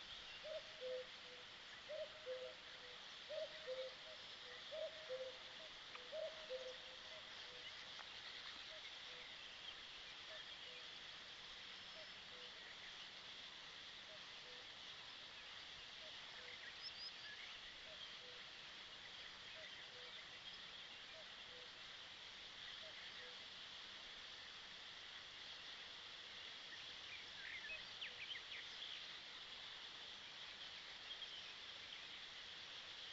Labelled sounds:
Common Cuckoo (Cuculus canorus)
- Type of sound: song